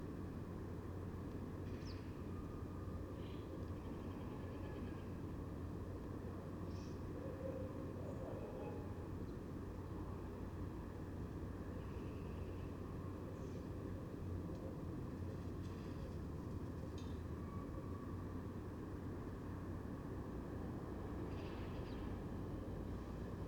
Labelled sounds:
Ortolan Bunting (Emberiza hortulana)
- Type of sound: flight call, nocturnal flight call
- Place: Leno, Provincia di Brescia, Lombardia, Italy
- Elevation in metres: 70
- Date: 2023-09-02 06:00